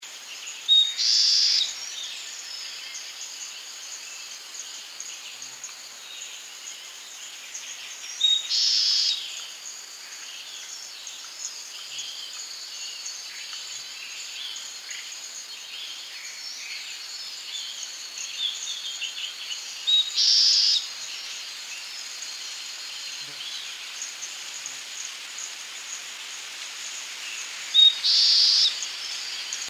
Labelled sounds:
Ochre-rumped Antbird (Drymophila ochropyga)
- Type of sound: song
- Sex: male
- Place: Serra do Mar State Park. Santa Virgínia, Brazil
- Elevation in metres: 900
- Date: 1998-12-29 10:40